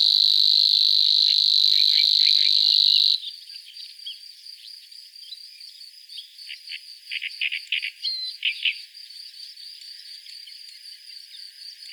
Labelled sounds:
Savi's Warbler (Locustella luscinioides)
- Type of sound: song